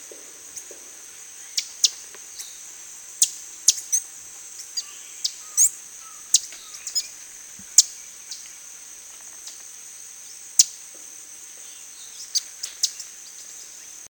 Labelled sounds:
Paradise Tanager (Tangara chilensis)
- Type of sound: call